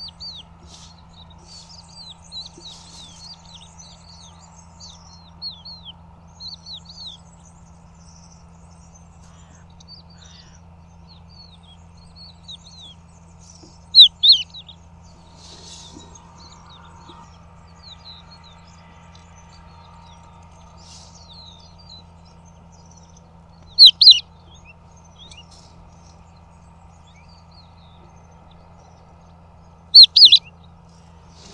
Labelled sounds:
Crested Lark (Galerida cristata)
- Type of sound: call